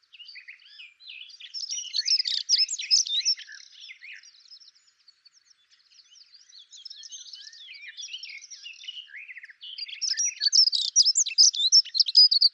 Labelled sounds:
Dunnock (Prunella modularis)